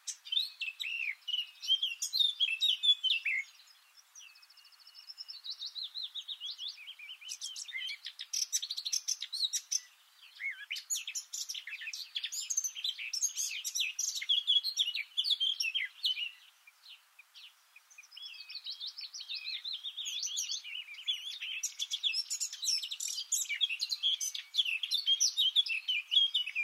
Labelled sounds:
Eurasian Blackcap (Sylvia atricapilla)
- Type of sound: song